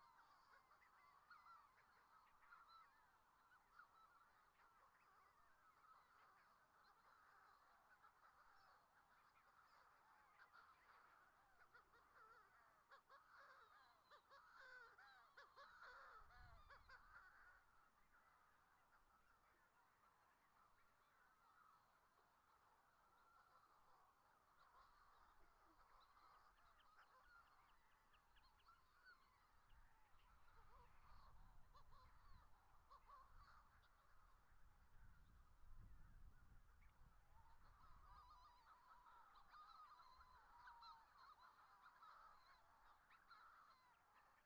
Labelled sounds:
Manx Shearwater (Puffinus puffinus)